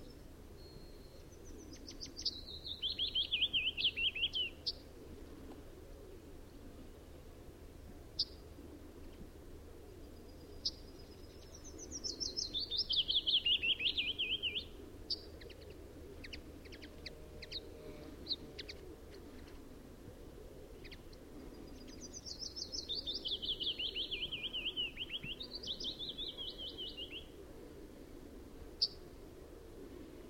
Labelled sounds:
Willow Warbler (Phylloscopus trochilus)
- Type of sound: song